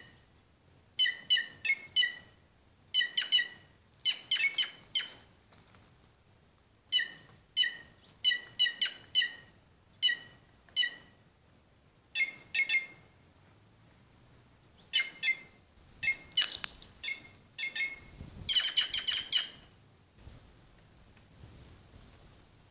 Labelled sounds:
White-naped Jay (Cyanocorax cyanopogon)
- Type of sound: call